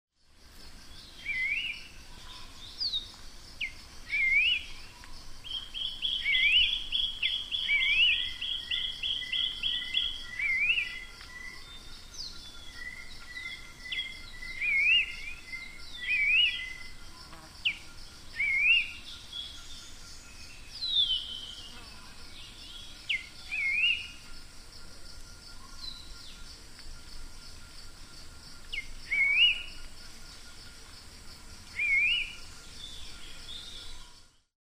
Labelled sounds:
Honeyguide Greenbul (Baeopogon indicator)